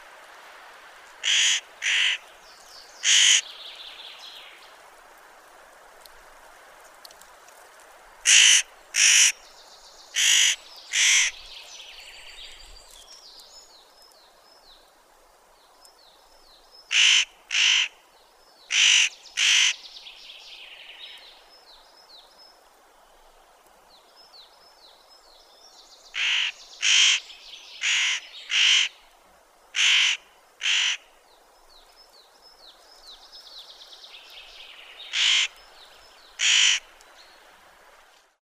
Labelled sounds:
Spotted Nutcracker (Nucifraga caryocatactes)
- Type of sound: call